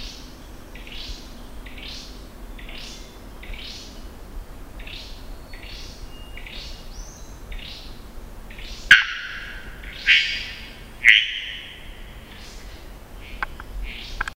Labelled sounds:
Three-wattled Bellbird (Procnias tricarunculatus)
- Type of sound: Call